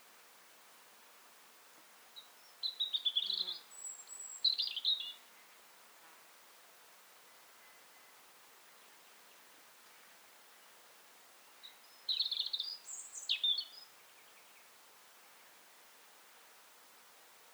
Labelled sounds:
European Robin (Erithacus rubecula)
- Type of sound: song